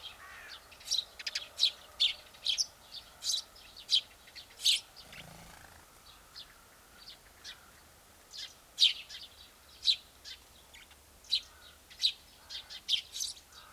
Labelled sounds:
Eurasian Tree Sparrow (Passer montanus)
- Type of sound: call
- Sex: female, male
- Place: Ryedale District (near West Lutton), North Yorkshire, England, United Kingdom
- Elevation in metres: 90
- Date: 2013-12-13 07:50
- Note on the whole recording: Tree sparrow flock soundscape ... not filtered ... open lavalier mics fixed to bush ... backgroud noise ... traffic